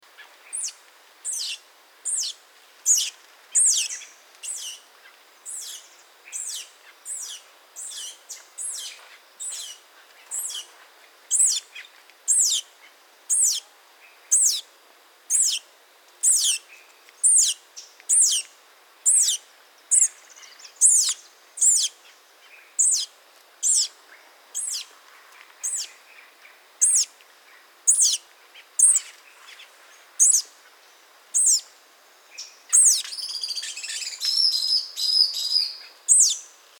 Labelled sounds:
Golden-eared Tanager (Tangara chrysotis)
- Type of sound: call
- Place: Afluente, San Martin, Peru
- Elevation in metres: 1400
- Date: 2010-01-02 11:42
- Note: solicitation? calls from a presumed female that was fluttering it's wings next to another of the same species